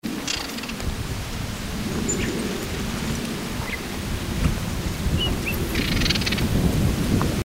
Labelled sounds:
Streak-backed Oriole (Icterus pustulatus)
- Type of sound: call
- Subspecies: sclateri
- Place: La Ensenada, Costa Rica
- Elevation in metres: 10
- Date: 2014-01-16 15:00